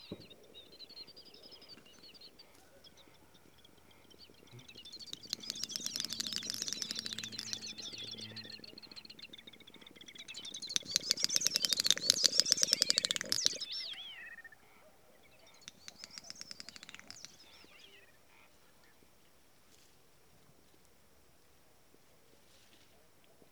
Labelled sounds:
Great Snipe (Gallinago media)